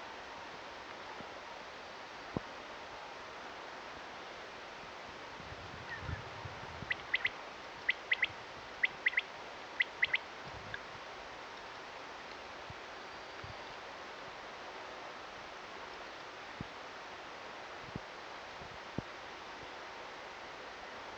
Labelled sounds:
Common Quail (Coturnix coturnix)
- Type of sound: song